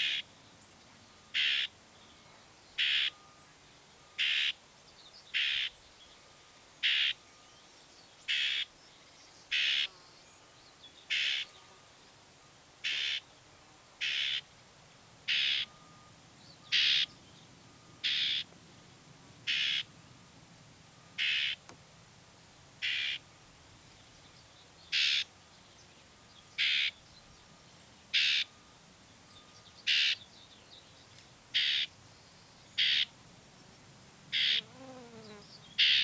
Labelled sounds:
Common Whitethroat (Curruca communis)